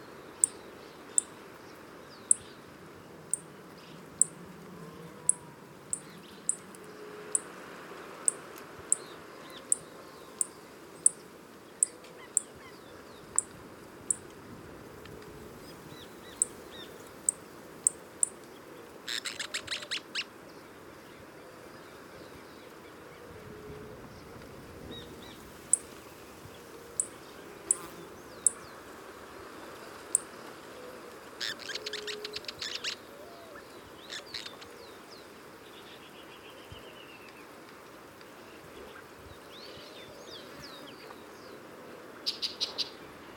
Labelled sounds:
Little Thornbird (Phacellodomus sibilatrix)
- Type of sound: call
- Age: adult
- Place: Los Conquistadores, Federación, Entre Ríos, Argentina
- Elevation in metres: 70
- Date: 2022-12-15 10:30